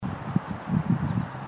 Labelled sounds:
Water Pipit (Anthus spinoletta)
- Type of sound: flight call
- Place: Lammas Lands, Godalming, Surrey, England, United Kingdom
- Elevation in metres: 40
- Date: 2019-12-24 14:00